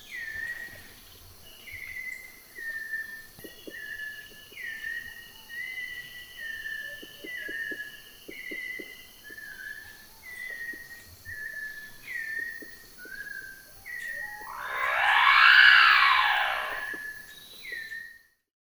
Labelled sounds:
Wattled Guan (Aburria aburri)
- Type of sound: song